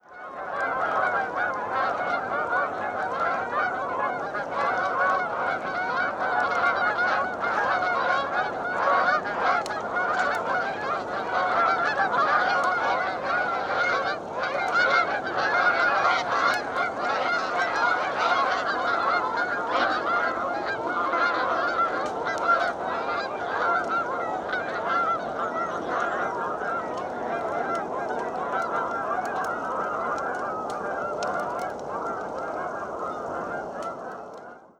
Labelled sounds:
Canada Goose (Branta canadensis)
- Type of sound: flight call
- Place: Stora Tuvan, Umeå, Västerbottens län, Sweden
- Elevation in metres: 0
- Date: 2018-11-22 07:30
- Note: Cold temperatures, ice forming and being crushed by open water